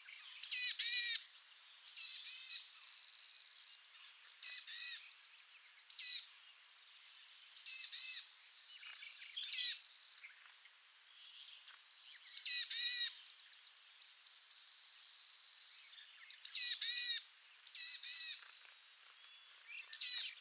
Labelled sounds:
Boreal Chickadee (Poecile hudsonicus)
- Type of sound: call